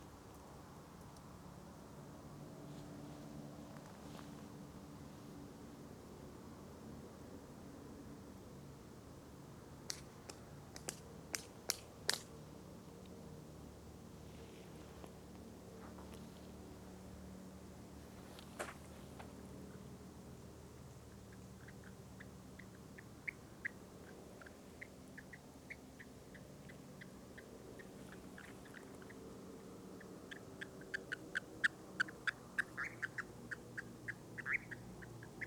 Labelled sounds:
European Nightjar (Caprimulgus europaeus)
- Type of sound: call, flight call, nocturnal flight call, song
- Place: Treekerpunt (near Leusden), Leusden, Utrecht, Netherlands
- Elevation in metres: 13
- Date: 2020-06-02 22:53
- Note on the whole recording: Olympus LS12 with 2 Primo EM172 mics. Recorded at a small heathland area with both pine and deciduous trees (e.g. birch, oak)